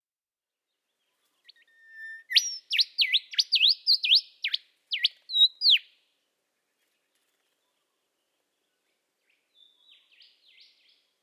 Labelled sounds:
Rufous Whistler (Pachycephala rufiventris)
- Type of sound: song
- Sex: male
- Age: adult
- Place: Paddys Green, Queensland, Australia
- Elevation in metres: 400
- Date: 2009-09-07 10:00